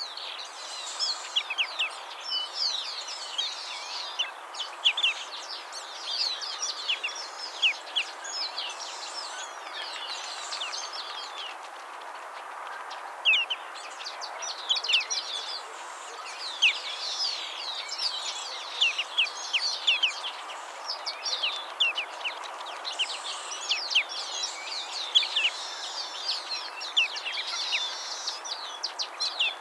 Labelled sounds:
Lesser Yellowlegs (Tringa flavipes)